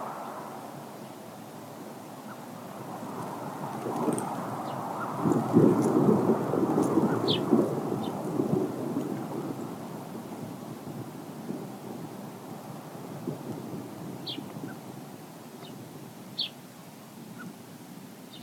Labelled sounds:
Eurasian Tree Sparrow (Passer montanus)
- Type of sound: call